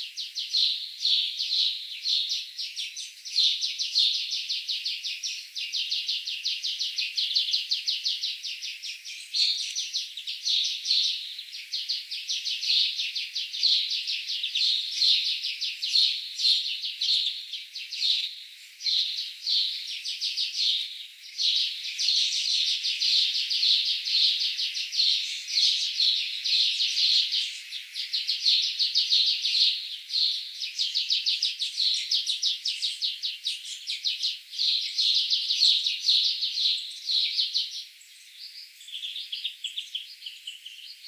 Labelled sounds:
Common Chaffinch (Fringilla coelebs)
- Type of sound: song